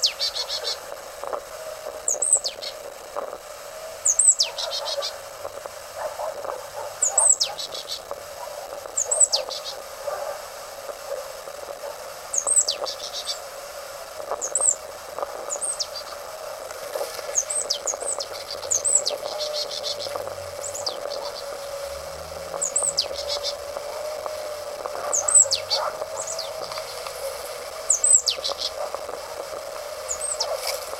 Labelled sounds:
Marsh Tit (Poecile palustris)
- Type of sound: call